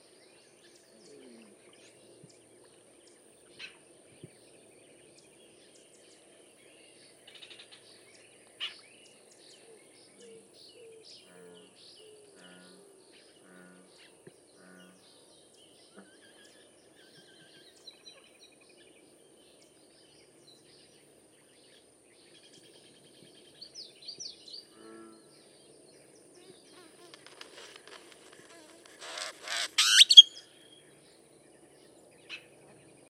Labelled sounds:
Great-tailed Grackle (Quiscalus mexicanus)